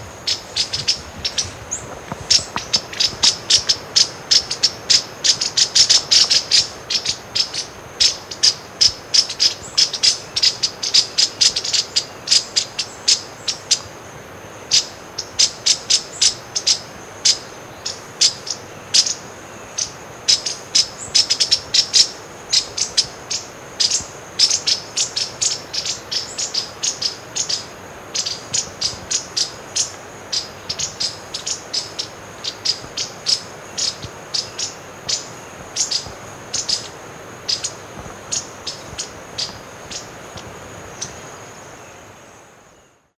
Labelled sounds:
Dusky-faced Tanager (Mitrospingus cassinii)
- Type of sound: calls